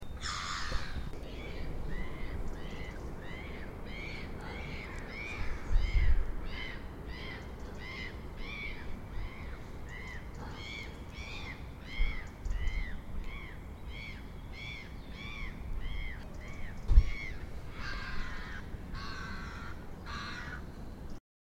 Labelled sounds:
Black-headed Gull (Chroicocephalus ridibundus)
- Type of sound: call
- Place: Lyon, Rhône, Auvergne-Rhône-Alpes, France
- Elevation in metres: 170
- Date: 2018-11-04 09:30